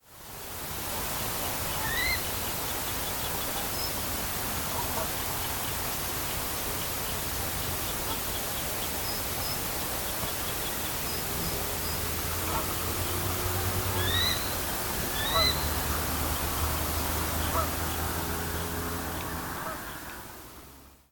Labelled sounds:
Little Grebe (Tachybaptus ruficollis)
- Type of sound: nocturnal flight call
- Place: Brading Marsh (Embankment), Isle of Wight, England, United Kingdom
- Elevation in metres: 0
- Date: 2020-05-27 02:59
- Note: Amp. Passive recording